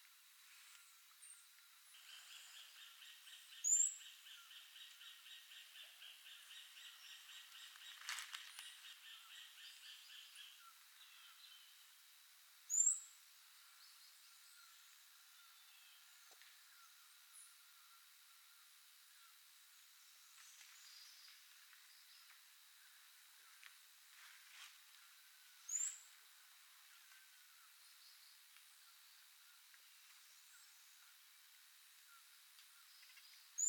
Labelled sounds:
Orange-breasted Fruiteater (Pipreola jucunda)
- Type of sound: call